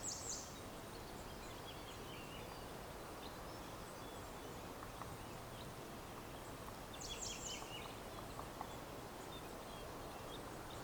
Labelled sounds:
Grey Wagtail (Motacilla cinerea)
- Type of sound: song